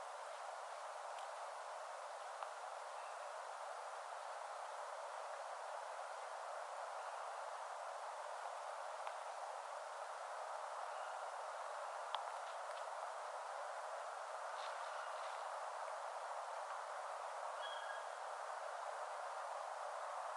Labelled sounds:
Tawny Owl (Strix aluco)
- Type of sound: call